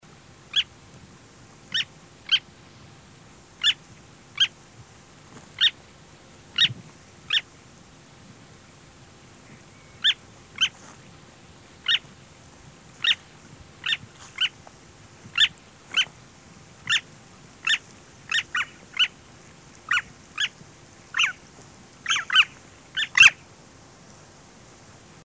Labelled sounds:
Long-tailed Jaeger (Stercorarius longicaudus)
- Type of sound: calls by pair
- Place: Padjelanta, Sweden
- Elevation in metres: 900
- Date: 1982-07-13
- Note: Ref. tape A 210-219